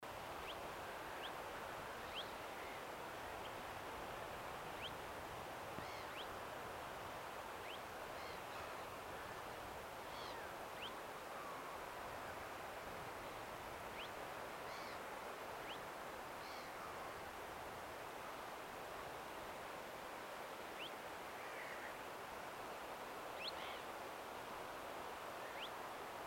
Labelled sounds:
Kentish Plover (Charadrius alexandrinus)
- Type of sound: alarm call
- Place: Cayeux-sur-Mer, Somme, Hauts-de-France, France
- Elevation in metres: 10
- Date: 2020-07-20 14:00